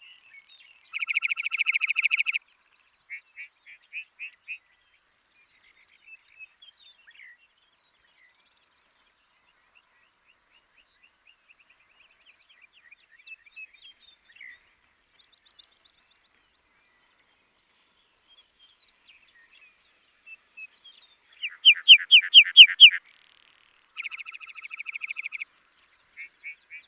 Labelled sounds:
Lark Bunting (Calamospiza melanocorys)
- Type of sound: song